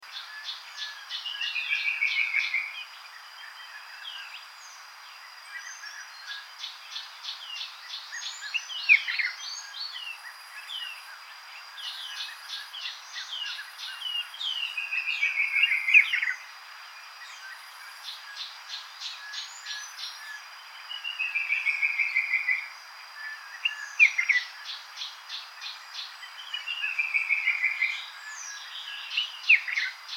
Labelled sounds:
Olive Bushshrike (Chlorophoneus olivaceus)
- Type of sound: song
- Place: Woodbush Forest Reserve, Mopani, Limpopo, South Africa
- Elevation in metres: 1400
- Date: 2019-01-05 06:05